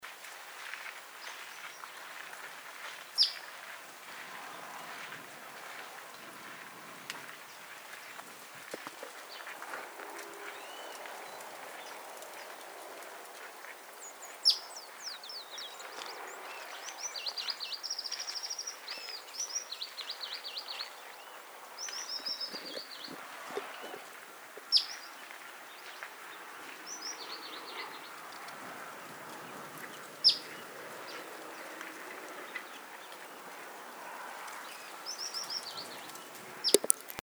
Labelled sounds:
Ash-throated Casiornis (Casiornis fuscus)
- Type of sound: call
- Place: Ouricuri, Pernambuco State, Brazil
- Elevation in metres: 500
- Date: 2013-01-17 15:30
- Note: Response to playback (but long after) from a bird (different than XC121993) about 2-4m up in arid deciduous caatinga vegetation (canopy 5-7m)